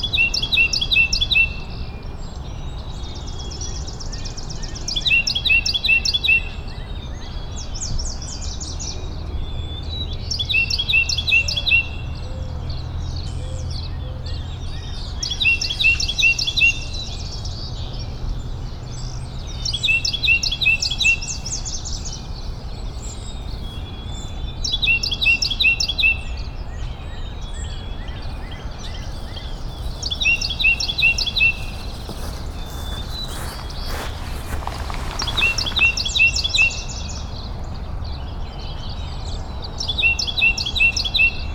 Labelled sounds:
Carolina Wren (Thryothorus ludovicianus)
- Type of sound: song